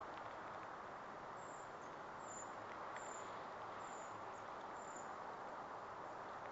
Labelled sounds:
Eurasian Treecreeper (Certhia familiaris)
- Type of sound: call
- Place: Medvedevskiy rayon, Mari El Republic, Russian Federation
- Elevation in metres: 110
- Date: 2013-04-11 09:30